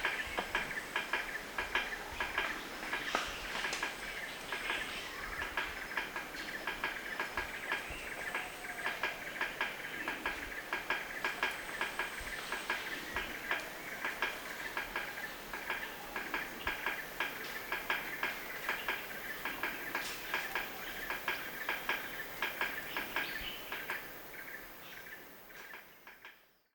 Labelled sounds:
White-browed Piculet (Sasia ochracea)